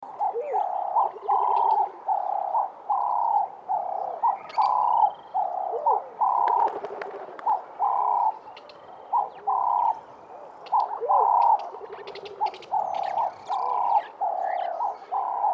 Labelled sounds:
Ring-necked Dove (Streptopelia capicola)
- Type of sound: song
- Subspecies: tropica
- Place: Ndutu Safari Lodge, Ngorongoro, Arusha Region, Tanzania
- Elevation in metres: 1600
- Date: 2017-11-03 06:41